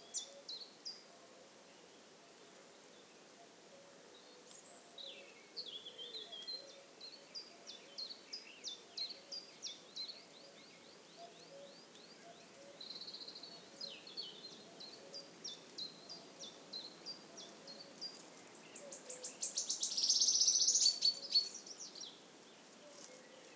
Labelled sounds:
Wood Warbler (Phylloscopus sibilatrix)
- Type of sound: song